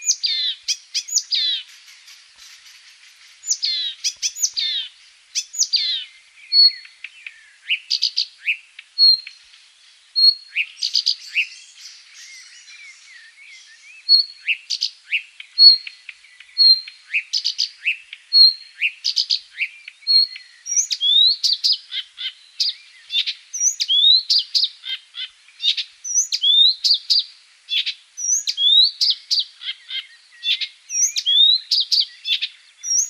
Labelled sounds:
Blyth's Reed Warbler (Acrocephalus dumetorum)
- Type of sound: song